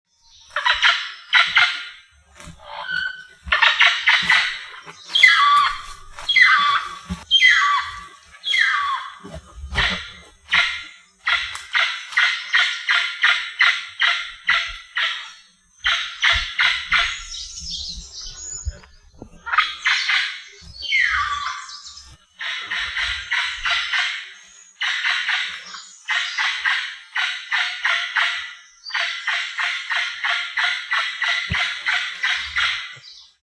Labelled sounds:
Southern Mealy Amazon (Amazona farinosa)
- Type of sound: call
- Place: Santa Rosa National Park, Costa Rica
- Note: also harsh level pitch calls